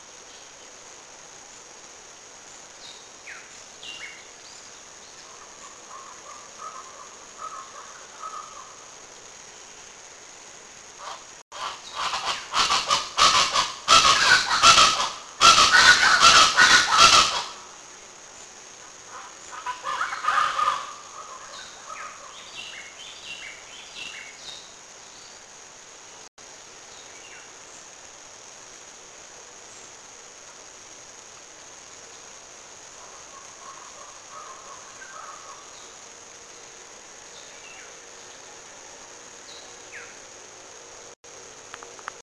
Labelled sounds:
Little Chachalaca (Ortalis motmot)
- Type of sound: Call